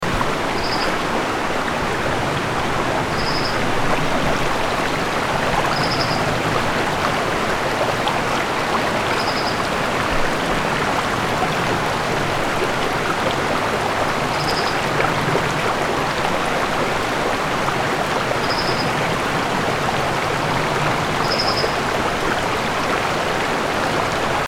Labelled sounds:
American Dipper (Cinclus mexicanus)
- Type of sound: call
- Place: Rocky Mountain National Park, Larimer Co., Colorado, United States
- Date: 2007-08-30 09:45
- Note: very heavy stream noise (alas)